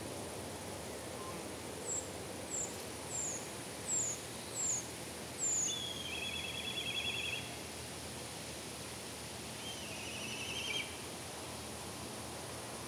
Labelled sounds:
Black Kite (Milvus migrans)
- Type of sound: call